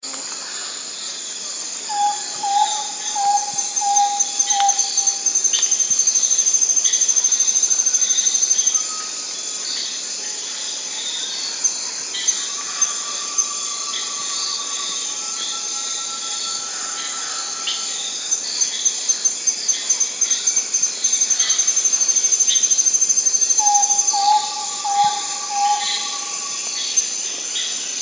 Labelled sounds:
Alta Floresta Antpitta (Hylopezus whittakeri)
- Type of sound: song
- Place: Porto Velho, Rondônia, Brazil
- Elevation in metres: 130
- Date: 2012-10-01 06:20
- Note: Terra firme forest. Hylopezus whittakeri, species described in 2012